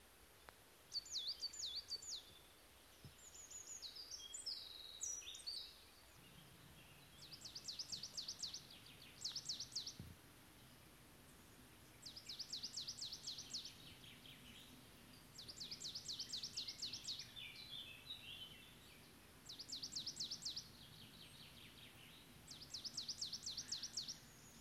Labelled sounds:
Coal Tit (Periparus ater)
- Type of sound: song
- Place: Elspeet, Nunspeet, Gelderland, Netherlands
- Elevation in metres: 80
- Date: 2015-06-10 06:30